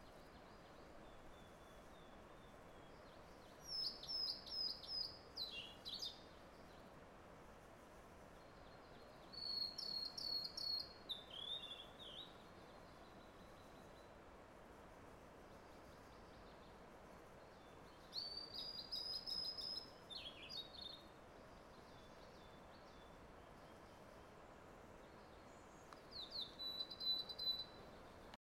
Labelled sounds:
Blue-and-white Flycatcher (Cyanoptila cyanomelana)
- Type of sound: song